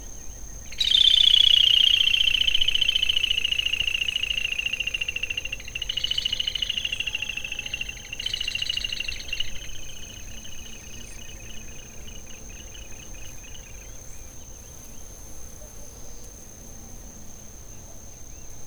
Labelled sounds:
Russet-crowned Crake (Rufirallus viridis)
- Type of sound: song
- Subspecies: brunnescens
- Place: Rio João Mendes, Niterói, Rio de Janeiro, Brazil
- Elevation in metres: 0
- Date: 2020-01-08 06:30